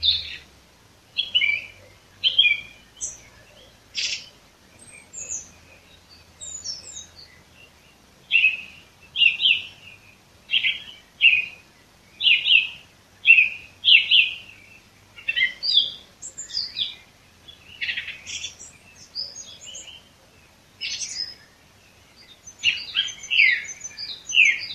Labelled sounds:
Song Thrush (Turdus philomelos)